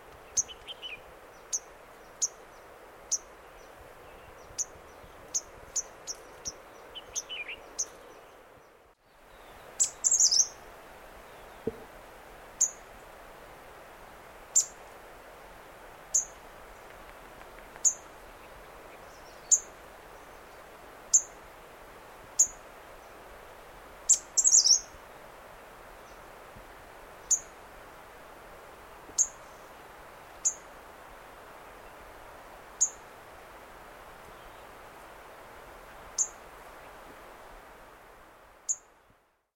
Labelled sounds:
Grey-sided Bush Warbler (Cettia brunnifrons)